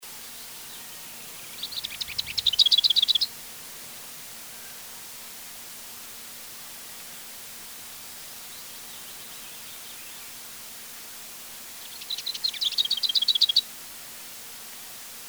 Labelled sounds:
Lesser Whitethroat (Curruca curruca)
- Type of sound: song
- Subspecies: curruca
- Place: Hallands Väderö, Sweden
- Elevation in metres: 5
- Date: 2016-05-19 06:56